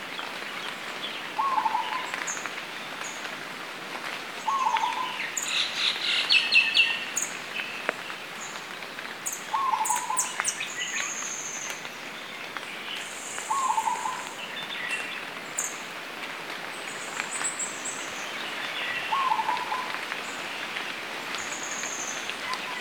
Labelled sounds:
Common Myna (Acridotheres tristis)